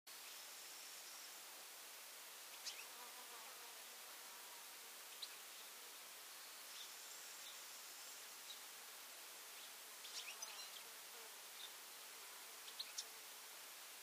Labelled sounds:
European Goldfinch (Carduelis carduelis)
- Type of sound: call, song
- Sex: male
- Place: la lantejuela, sevilla, andalucía, Spain
- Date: 2016-04-07
- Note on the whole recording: Grabada en una zona donde se alternan campos de olivar de secano, eriales y campos de trigo